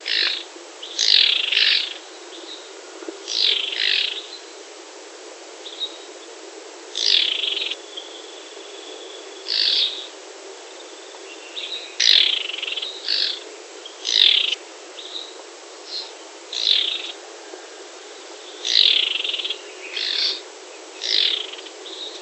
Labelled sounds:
Black-backed Puffback (Dryoscopus cubla)
- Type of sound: call
- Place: Emangusi, North Uthungulu, KwaZulu-Natal, South Africa
- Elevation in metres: 10
- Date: 2014-05-03 6:00
- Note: 2 ind food searching in a tree